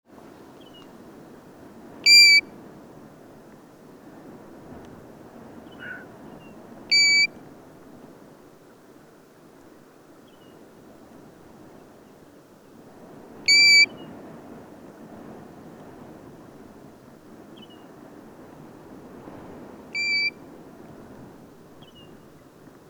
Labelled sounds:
European Golden Plover (Pluvialis apricaria)
- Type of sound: alarm call
- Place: Tavvavuoma, Lappland, Sweden
- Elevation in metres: 547
- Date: 2010-06-21 23:06